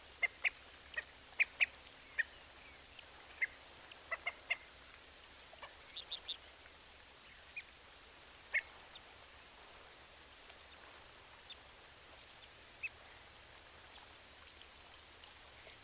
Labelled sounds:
Pied Avocet (Recurvirostra avosetta)
- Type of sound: call